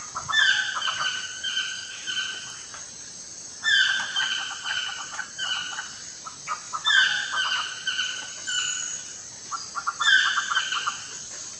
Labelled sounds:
Yellow-throated Toucan (Ramphastos ambiguus)
- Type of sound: song
- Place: Pipeline Road, Soberania National Park, Panama
- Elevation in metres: 70
- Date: 2020-07-21 08:32